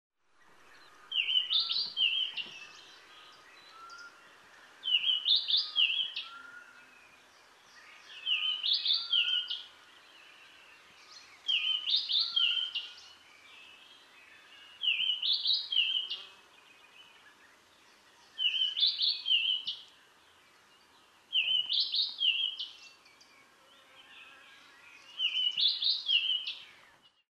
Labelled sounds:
White-browed Scrub Robin (Cercotrichas leucophrys)
- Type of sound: song
- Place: Mkhuze Game Reserve, Kwazulu-Natal, South Africa
- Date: 2014-11-05 08:00